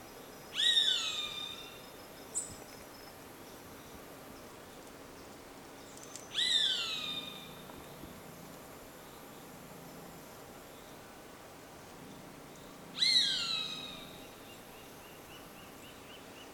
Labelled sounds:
Roadside Hawk (Rupornis magnirostris)
- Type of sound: call
- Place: Potrerillos Arriba, Dolega, Chiriqui, Panama
- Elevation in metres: 750
- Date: 2012-12-01 10:00